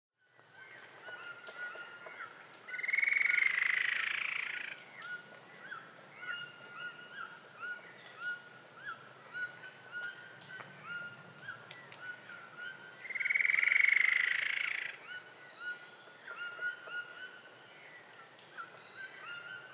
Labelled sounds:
Spot-backed Antwren (Herpsilochmus dorsimaculatus)
- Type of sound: song
- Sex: male
- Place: ZF2 km 34, 80km north of Manaus, Brazil
- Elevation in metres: 110
- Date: 2014-07-21 09:00